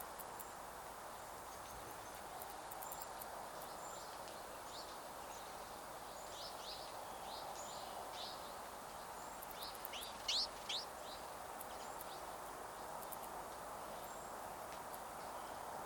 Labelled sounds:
Twite (Linaria flavirostris)
- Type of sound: call, flight call
- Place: Hov, Uppsala, Uppsala län, Sweden
- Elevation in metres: 30
- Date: 2015-10-16 10:00